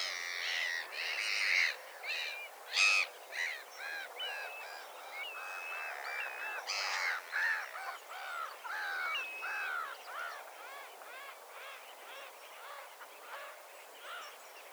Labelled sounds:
Black-headed Gull (Chroicocephalus ridibundus)
- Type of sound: call
- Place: Kerlouan, France
- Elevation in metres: 10
- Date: 2023-11-22 13:00